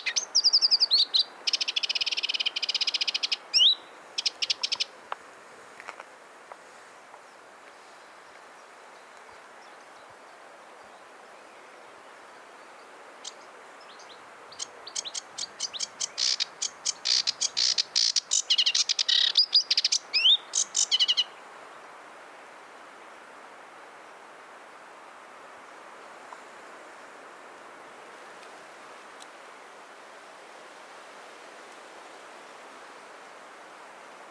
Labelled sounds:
Sedge Warbler (Acrocephalus schoenobaenus)
- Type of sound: song